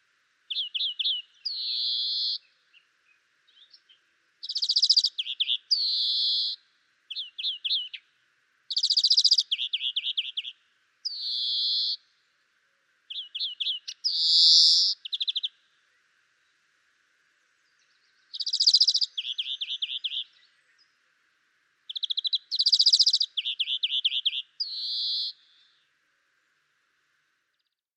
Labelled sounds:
European Greenfinch (Chloris chloris)
- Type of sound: song